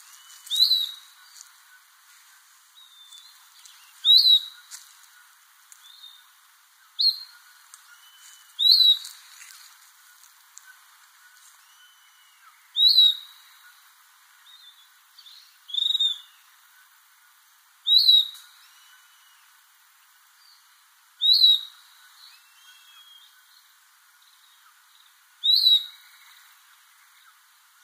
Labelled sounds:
Piratic Flycatcher (Legatus leucophaius)
- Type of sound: call
- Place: Cristalino Jungle Lodge, MT, Brazil
- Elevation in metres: 260
- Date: 2017-08-11 07:30